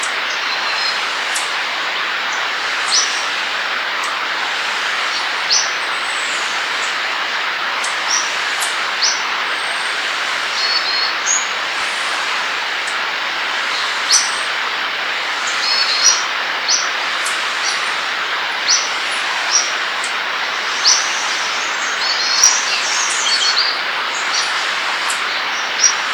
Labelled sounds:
Orange-bellied Euphonia (Euphonia xanthogaster)
- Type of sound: call
- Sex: male
- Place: Parque Regional Barbas-Bremen, Filandia, Quindio. Sector Barbas, Colombia
- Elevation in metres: 1800
- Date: 2008-01-18 11:00
- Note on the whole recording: OHM022B 2417